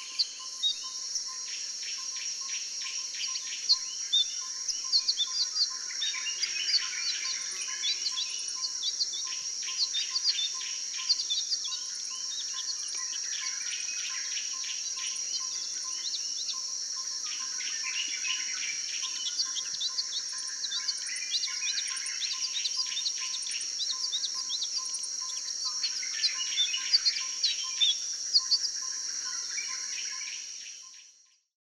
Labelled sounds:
Green-throated Sunbird (Chalcomitra rubescens)
- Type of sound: song